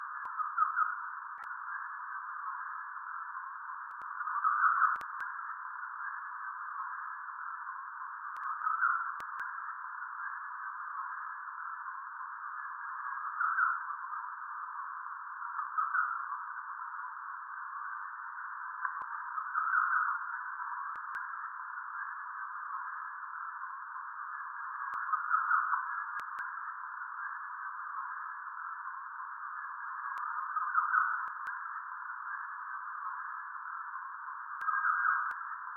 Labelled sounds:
Orange-breasted Trogon (Harpactes oreskios)
- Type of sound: call
- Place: Tambon Mu Si, Amphoe Pak Chong, Chang Wat Nakhon Ratchasima, Thailand
- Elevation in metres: 800
- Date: 2017-01-20 10:30